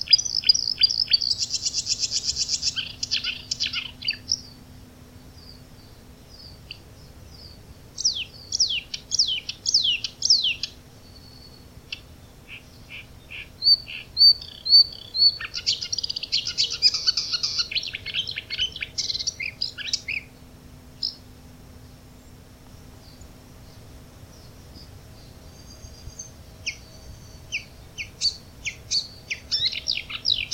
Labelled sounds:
Marsh Warbler (Acrocephalus palustris)
- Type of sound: song